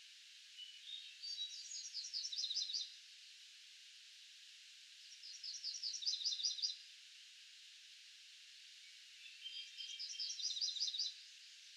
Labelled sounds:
MacGillivray's Warbler (Geothlypis tolmiei)
- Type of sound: song